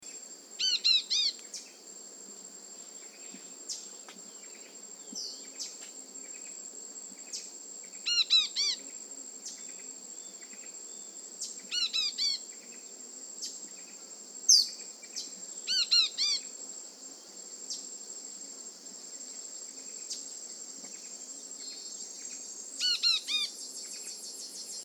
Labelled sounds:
Band-tailed Antwren (Myrmotherula urosticta)
- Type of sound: call
- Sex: female
- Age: adult
- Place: Porto Seguro, Bahia, Brazil
- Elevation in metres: 60
- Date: 2023-09-19 09:00